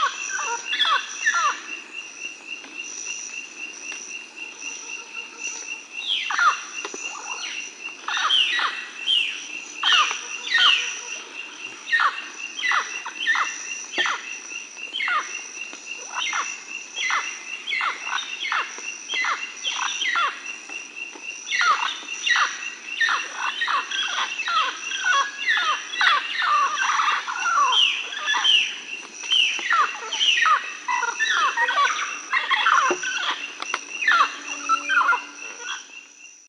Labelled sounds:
Yellow-crowned Amazon (Amazona ochrocephala)